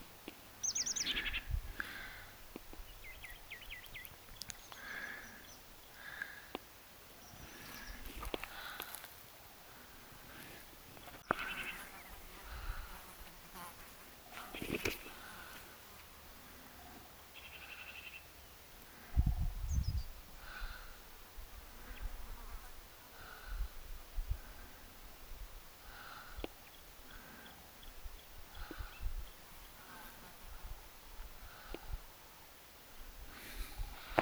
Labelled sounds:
Ashy Tit (Melaniparus cinerascens)
- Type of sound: call